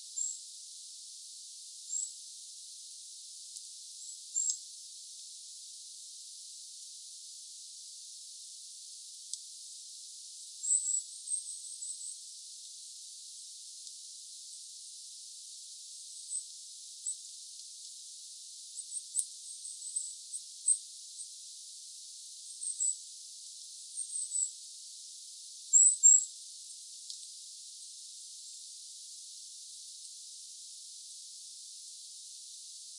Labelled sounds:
Goldcrest (Regulus regulus)
- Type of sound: call